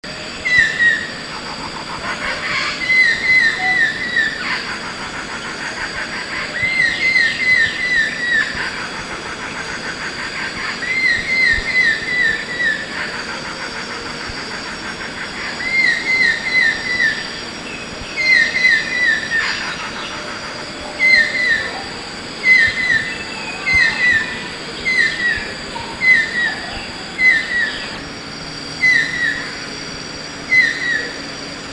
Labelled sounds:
Stork-billed Kingfisher (Pelargopsis capensis)
- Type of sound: call, song
- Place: Taman Negara National Park Malaysia (near Kuala Tahan), Pahang, Malaysia
- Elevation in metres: 80
- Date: 1984-04-28 15:00
- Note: Two birds at forest edge close to river